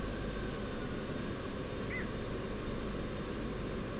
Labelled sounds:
Little Bittern (Ixobrychus minutus)
- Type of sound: nocturnal flight call
- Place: Plaça Vila VNG - Catalunya, Spain
- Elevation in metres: 20
- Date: 2021-04-17 01:52